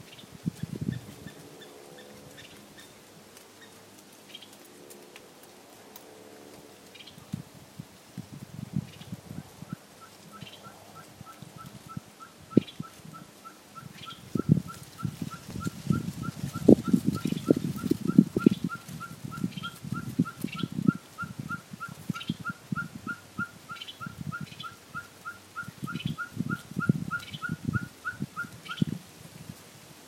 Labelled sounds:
Ferruginous Pygmy Owl (Glaucidium brasilianum)
- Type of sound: call